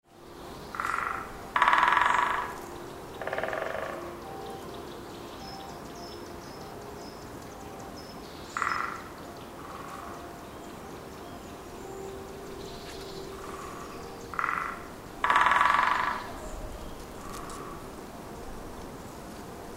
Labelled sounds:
Great Spotted Woodpecker (Dendrocopos major)
- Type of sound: drumming
- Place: Zorgvliet, Den Haag, ZH, Netherlands
- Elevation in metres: 4
- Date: 2011-03-06 10:15
- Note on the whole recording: Four drummers, no all seen. See soundscape XC154718 for context